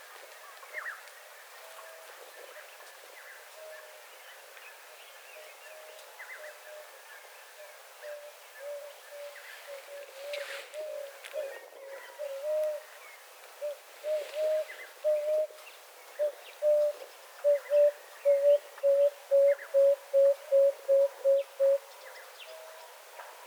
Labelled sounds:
Blue-spotted Wood Dove (Turtur afer)
- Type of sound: song
- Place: Coagri, Quinhámel, Biombo, Guinea-Bissau
- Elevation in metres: 10
- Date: 2019-03-10 08:00